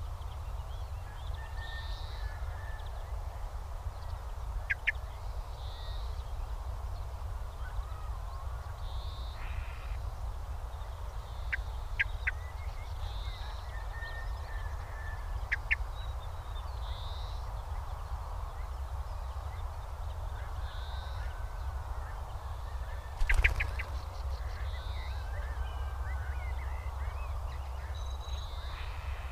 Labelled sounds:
Common Blackbird (Turdus merula)
- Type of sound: call